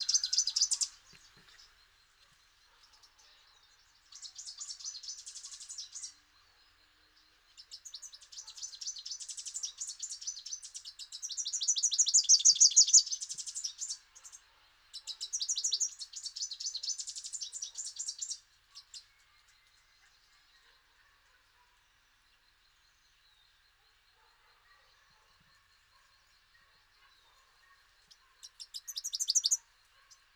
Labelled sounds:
Rufous-capped Warbler (Basileuterus rufifrons)
- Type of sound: song
- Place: SAn Agustin Etla, Lombriabono, Mexico
- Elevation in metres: 1700
- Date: 2020-08-22 09:00